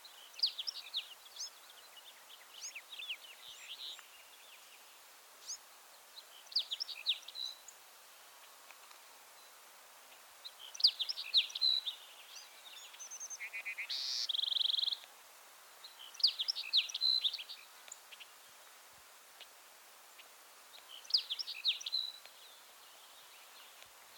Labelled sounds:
Bell's Sparrow (Artemisiospiza belli)
- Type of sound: song